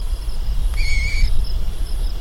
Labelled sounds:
Short-eared Owl (Asio flammeus)
- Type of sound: song
- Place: ´Cristalina, Goiás., Brazil
- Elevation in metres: 990
- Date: 2010-03-23 18:30
- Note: Filhote de Asio Flammeus piando dentro de capinzais densos , margem direita do córrego Cristal-Cristalina, Goiás